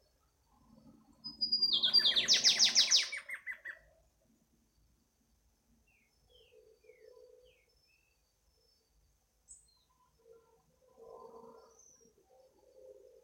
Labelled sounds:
Flavescent Warbler (Myiothlypis flaveola)
- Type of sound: duet